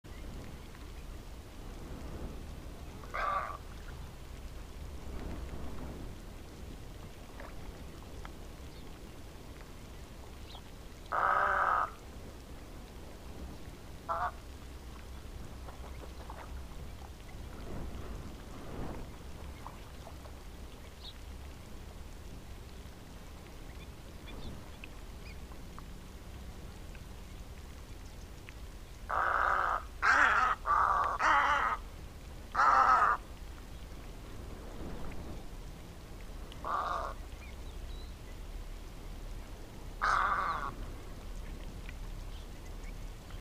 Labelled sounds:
Little Egret (Egretta garzetta)
- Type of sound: call
- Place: salinas de bonanza, sanlúcar de barrameda, cádiz, andalucía, Spain
- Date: 2016-06-18